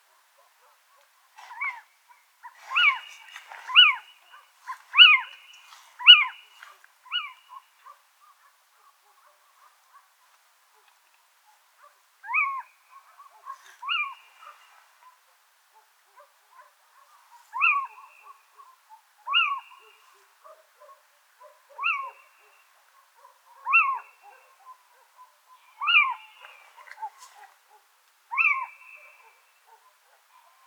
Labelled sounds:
Little Owl (Athene noctua)
- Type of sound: call
- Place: Manciano, Provincia di Grosseto, Toscana, Italy
- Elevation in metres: 220
- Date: 2009-12-09 20:30